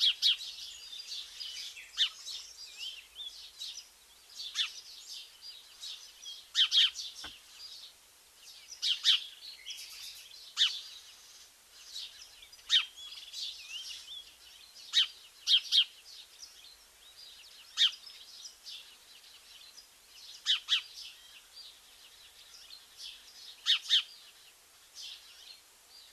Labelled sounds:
House Sparrow (Passer domesticus)